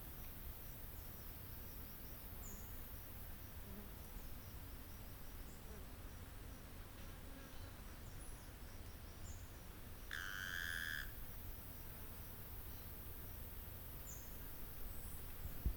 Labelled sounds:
Southern Bentbill (Oncostoma olivaceum)
- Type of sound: song